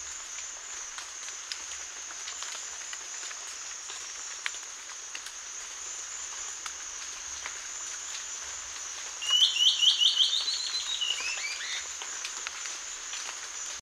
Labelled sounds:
Rufous-throated Antbird (Gymnopithys rufigula)
- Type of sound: song